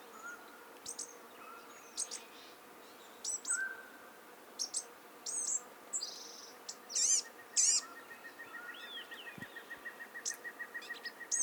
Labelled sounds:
Blue-grey Gnatcatcher (Polioptila caerulea)
- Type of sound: call